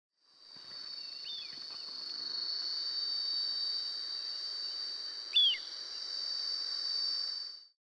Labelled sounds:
Forbes's Plover (Charadrius forbesi)
- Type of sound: call
- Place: Zambezi rapids, North-western province, Zambia
- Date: 2019-09-23 13:00